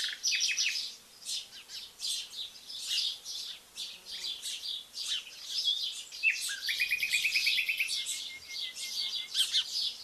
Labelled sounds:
House Sparrow (Passer domesticus)